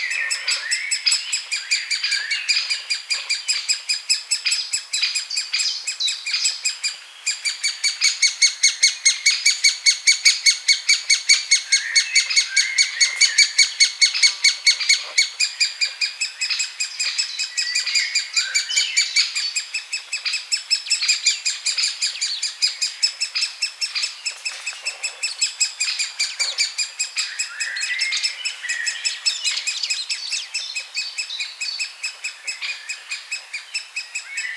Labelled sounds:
Great Spotted Woodpecker (Dendrocopos major)
- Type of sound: begging call